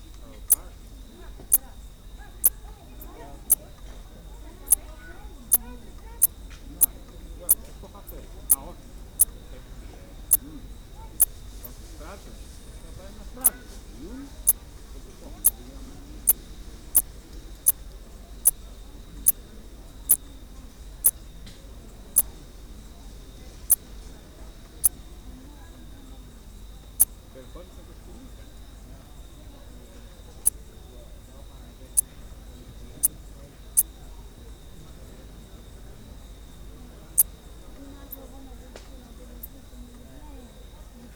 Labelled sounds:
Cyclades Marbled Bush-cricket (Eupholidoptera kykladica)
- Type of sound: calling song